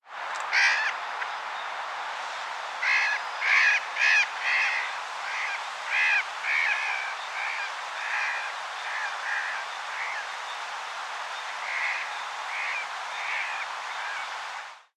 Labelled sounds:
Blue-headed Macaw (Primolius couloni)
- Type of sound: call
- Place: Pozuzo area, Pasco, Peru
- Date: 2008-08-03 17:30
- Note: ID certainty 100%. (Archiv. tape 537 side A track 8 seq. A)